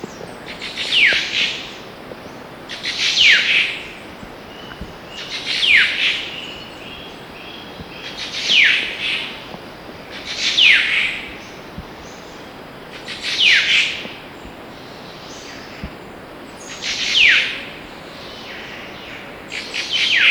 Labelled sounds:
Malia (Malia grata)
- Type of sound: call
- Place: Lore Lindu (Anaso Trail: mid levels), Sulawesi, Indonesia
- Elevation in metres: 1900
- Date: 1997-08-09